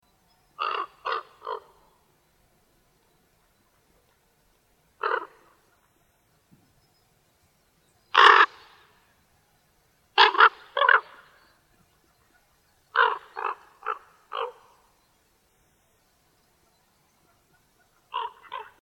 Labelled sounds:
Northern Raven (Corvus corax)
- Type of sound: song
- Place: Frankhyttan, Sweden
- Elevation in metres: 40
- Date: 2021-03-14 09:30